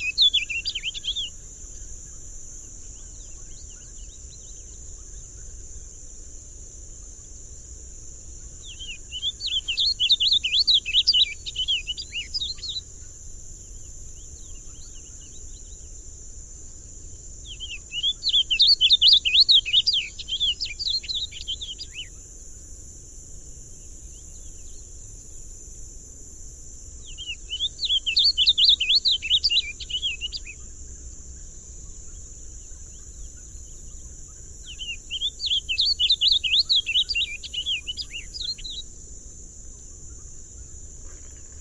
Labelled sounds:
Grey-crowned Yellowthroat (Geothlypis poliocephala)
- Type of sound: song